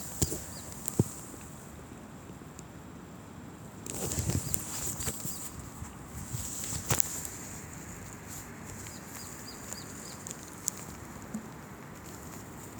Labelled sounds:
Marsh Tit (Poecile palustris)
- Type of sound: song